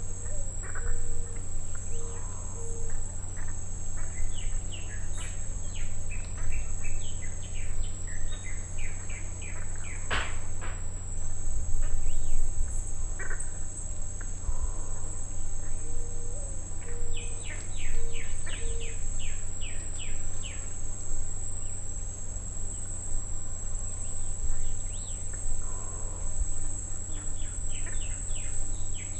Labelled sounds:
Great Lizard Cuckoo (Coccyzus merlini)
- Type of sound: song